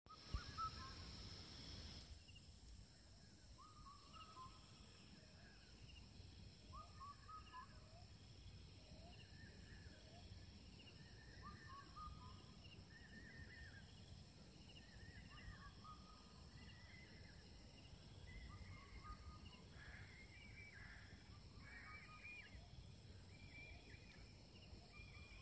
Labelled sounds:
Indian Cuckoo (Cuculus micropterus)
- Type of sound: call
- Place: IIT Guwahati Helipad (near Guwahati), Kamrup, Assam, India
- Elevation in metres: 60
- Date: 2018-04-21 04:30